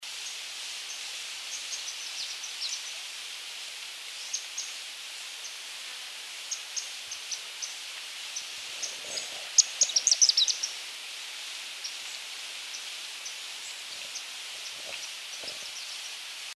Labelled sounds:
Sick's Swift (Chaetura meridionalis)
- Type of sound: call, song
- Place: Estação Ecológica de Murici, Murici, Alagoas, Brazil
- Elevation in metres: 550
- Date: 2002-10-12 13:00
- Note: DCB 431-9